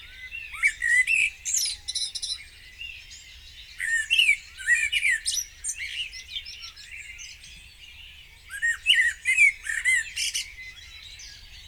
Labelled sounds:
Common Blackbird (Turdus merula)
- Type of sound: song